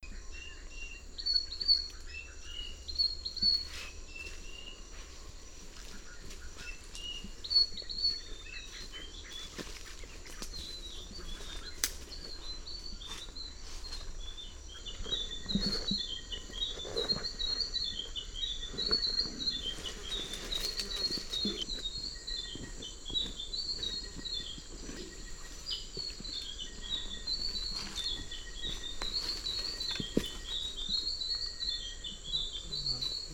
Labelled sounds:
Forest Robin (Stiphrornis erythrothorax)
- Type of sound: song
- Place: Semliki National Park, Bughendera, Bundibugyo, Western Region, Uganda
- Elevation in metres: 700
- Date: 2020-03-12 11:00